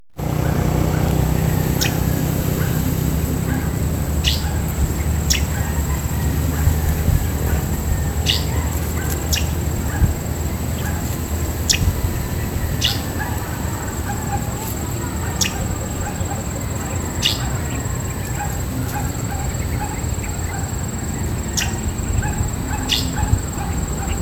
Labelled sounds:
Tawny Grassbird (Cincloramphus timoriensis)
- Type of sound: call
- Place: San Pedro, Laguna, Calabarzon, Philippines
- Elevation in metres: 30
- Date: 2017-07-23 17:13
- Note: sound coming from a tree surrounded by tall grass. couldn't get near the tree. recorded the sound by the road